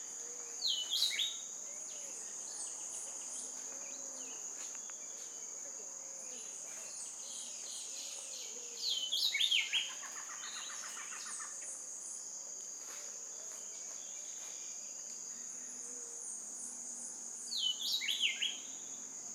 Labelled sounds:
Spot-breasted Wren (Pheugopedius maculipectus)
- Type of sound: song
- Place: Caño Negro, Los Chiles, Alajuela Province, Costa Rica
- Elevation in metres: 40
- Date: 2024-03-06 06:30